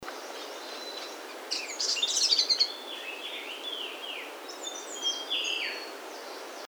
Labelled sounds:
Indochinese Fulvetta (Fulvetta danisi)
- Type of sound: song
- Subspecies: bidoupensis
- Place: Mt Bidoup peak, Vietnam
- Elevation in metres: 2300
- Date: 2014-03-06 07:47